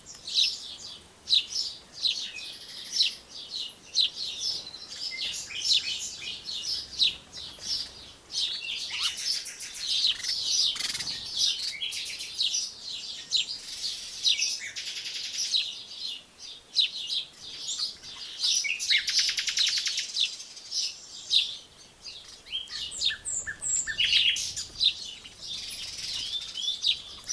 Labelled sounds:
House Sparrow (Passer domesticus)